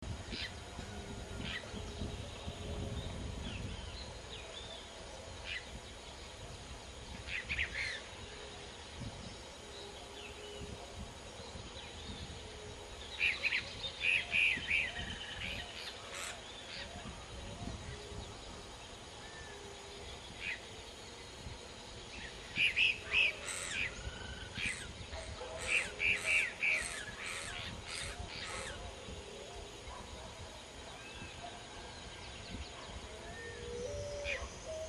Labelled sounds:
Swainson's Flycatcher (Myiarchus swainsoni)
- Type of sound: call, duet, song, duet song
- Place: Minas, Uruguay
- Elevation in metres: 00
- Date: 2006-10-25 8:00